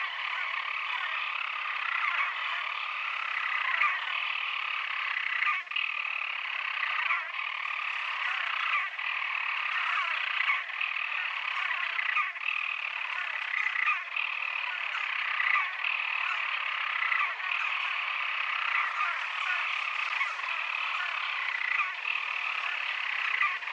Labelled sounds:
European Storm Petrel (Hydrobates pelagicus)